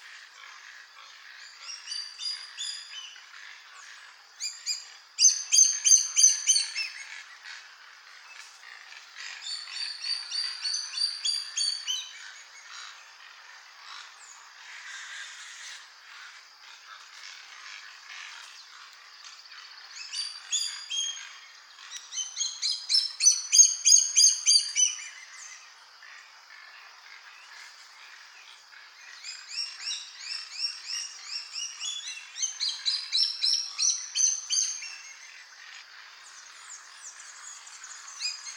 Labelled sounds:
Common Black Hawk (Buteogallus anthracinus)
- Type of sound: song